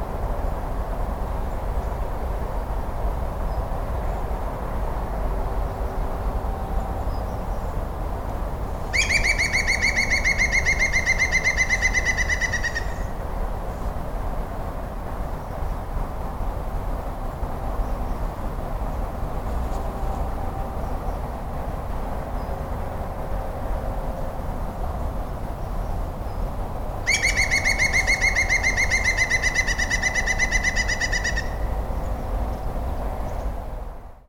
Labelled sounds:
Iberian Green Woodpecker (Picus sharpei)
- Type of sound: call